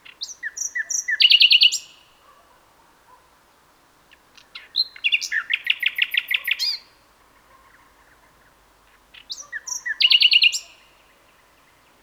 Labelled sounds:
Common Nightingale (Luscinia megarhynchos)
- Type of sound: song